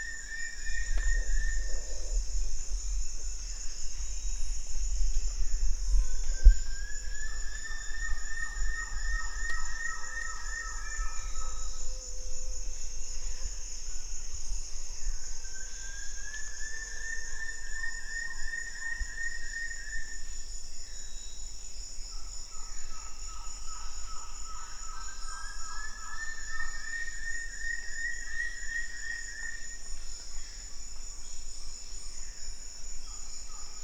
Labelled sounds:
Fulvous Antshrike (Frederickena fulva)
- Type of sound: song